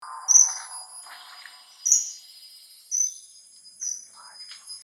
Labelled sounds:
Blue-banded Kingfisher (Alcedo euryzona)
- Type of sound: flight call
- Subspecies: peninsulae
- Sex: female
- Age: adult
- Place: Sungai Congkak, Selangor, Malaysia
- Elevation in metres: 150
- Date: 2022-08-01 08:00